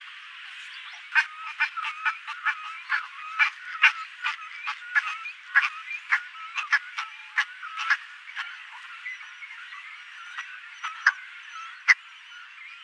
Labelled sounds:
Pygmy Cormorant (Microcarbo pygmaeus)
- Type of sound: call
- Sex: female, male
- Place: Comuna Maliuc, Județul Tulcea, Romania
- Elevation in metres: 0
- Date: 2014-05-07 12:30